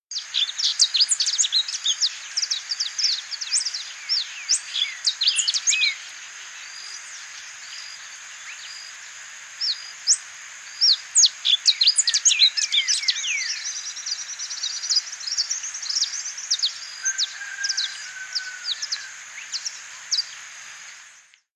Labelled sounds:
Chestnut-throated Seedeater (Sporophila telasco)
- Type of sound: song
- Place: Jaén area, Cajamarca, Peru
- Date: 2007-12-26 18:10
- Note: ID certainty 100%. (Archiv. tape 522 side A track 112 seq. A)